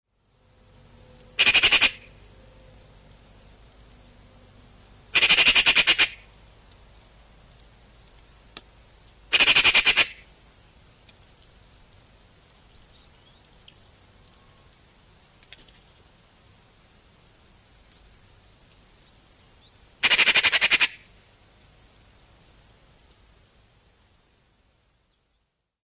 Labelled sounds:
Eurasian Magpie (Pica pica)
- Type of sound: alarm call
- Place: Metsküla rand, Lääneranna vald, Lääne maakond, Estonia
- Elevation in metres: 0
- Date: 2018-01-01 12:06
- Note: Warning for a Fox (Vulpes vulpes) with the Fox a meter away at feeding place. Recorded from webcam Metsküla, Lihula vald, Laane, Estonia